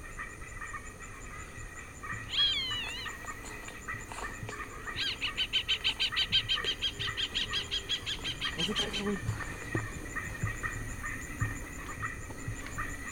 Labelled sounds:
Roadside Hawk (Rupornis magnirostris)
- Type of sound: flight call